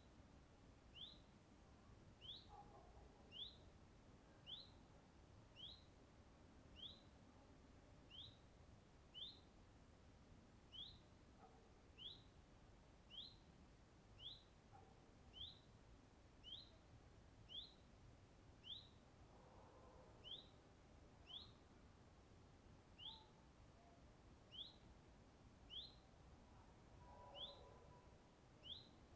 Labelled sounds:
Common Chiffchaff (Phylloscopus collybita)